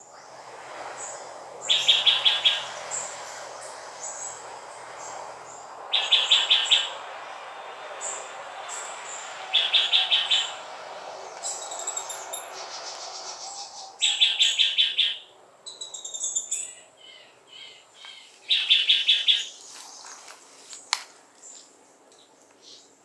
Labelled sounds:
San Andres Vireo (Vireo caribaeus)
- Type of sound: call, song
- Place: San Luis, San Andrés, San Andrés y Providencia, Colombia
- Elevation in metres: 10
- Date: 2022-09-24 07:08
- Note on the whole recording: Varios individuos, al parecer un adulto y varios juveniles